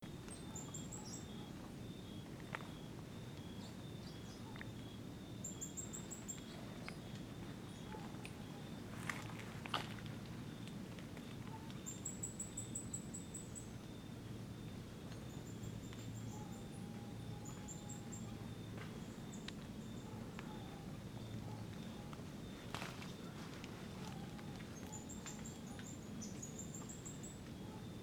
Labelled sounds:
Green-and-black Fruiteater (Pipreola riefferii)
- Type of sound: song
- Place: Reserva La Guapante, Colombia
- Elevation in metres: 2200
- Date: 2017-10-23 09:00